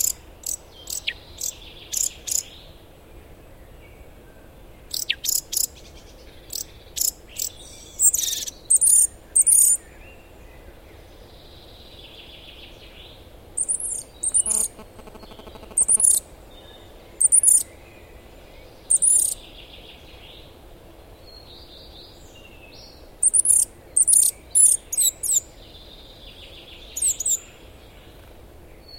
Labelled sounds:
Eurasian Blackcap (Sylvia atricapilla)
- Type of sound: song